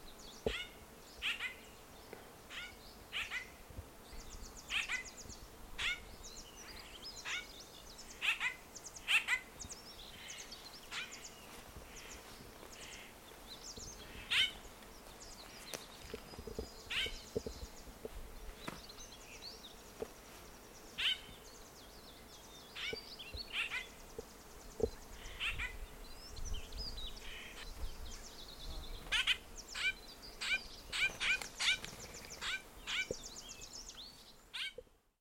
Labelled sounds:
White-winged Grosbeak (Mycerobas carnipes)
- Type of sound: call